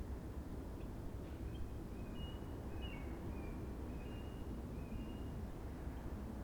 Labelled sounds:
Eurasian Stone-curlew (Burhinus oedicnemus)
- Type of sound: flight call, nocturnal flight call
- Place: Tarnos, Landes, Nouvelle-Aquitaine, France
- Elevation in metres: 40
- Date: 2019-03-29 22:30
- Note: filter : Amplify